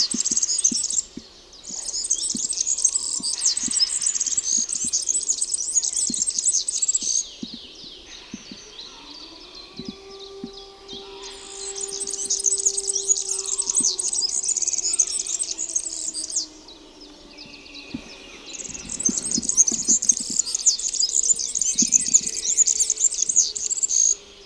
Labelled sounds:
European Serin (Serinus serinus)
- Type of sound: song